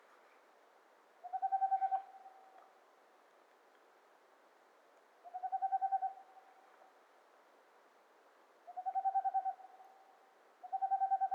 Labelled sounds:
Boreal Owl (Aegolius funereus)
- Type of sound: song
- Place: Stolowe Mts. National Park, Kłodzko County, Lower Silesian Voivodeship, Poland
- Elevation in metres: 700
- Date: 2021-04-28 21:30